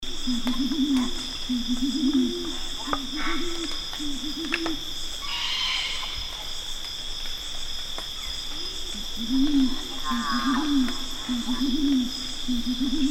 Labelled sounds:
Zoe's Imperial Pigeon (Ducula zoeae)
- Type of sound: song
- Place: Keki Lodge area, Madang Province, Papua New Guinea
- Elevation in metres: 850
- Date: 2015-07-31 16:04